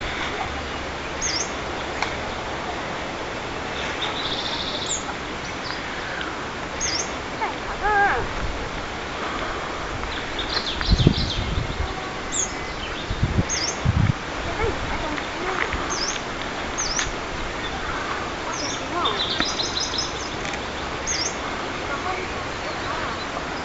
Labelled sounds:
Yellow-browed Warbler (Phylloscopus inornatus)
- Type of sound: call
- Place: Sapa, Vietnam
- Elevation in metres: 1600
- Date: 2009-04-09 13:30